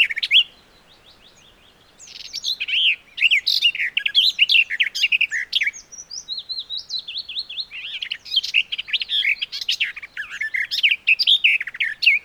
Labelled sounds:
Garden Warbler (Sylvia borin)